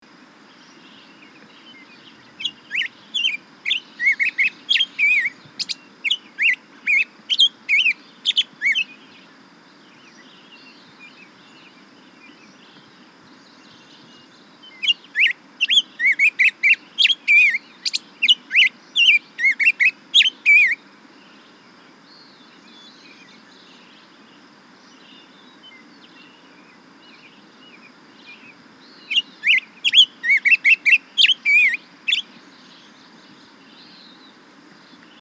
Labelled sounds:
Black-headed Grosbeak (Pheucticus melanocephalus)
- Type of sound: song
- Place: Prairie Trail, Custer State Park, South Dakota, United States
- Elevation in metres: 1300
- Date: 2015-06-23 06:00
- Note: Songs from a bird perched in a tree in a riparian area at the start of the trail. Filtered lightly below 1kHz